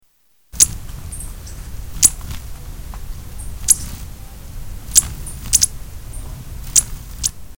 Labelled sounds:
Hoary Puffleg (Haplophaedia lugens)
- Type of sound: call, foraging calls
- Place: Reserva Las Grallarias, Mindo, Pichincha, Ecuador
- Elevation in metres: 2000
- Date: 2009-10-25 17:00